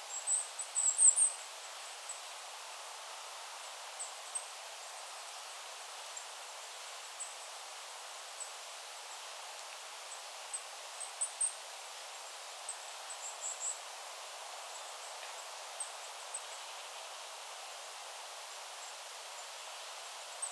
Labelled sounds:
Goldcrest (Regulus regulus)